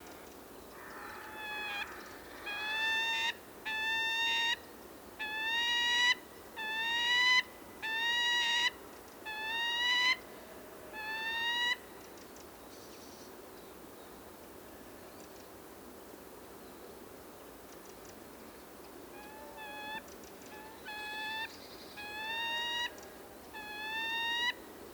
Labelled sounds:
Peregrine Falcon (Falco peregrinus)
- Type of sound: call
- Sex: male
- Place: Ennerdale, Cumbria, England, United Kingdom
- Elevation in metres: 200
- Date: 1993-10-03 08:00
- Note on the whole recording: slow wailing, male perched near regular nest site